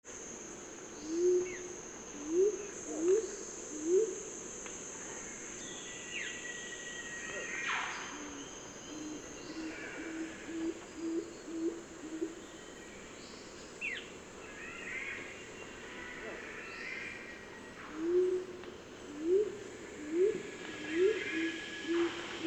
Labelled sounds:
Superb Fruit Dove (Ptilinopus superbus)
- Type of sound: song
- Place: Cathedral Fig Tree Danbulla, Atherton Tableland Qld, Australia
- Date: 2011-12-22 16:46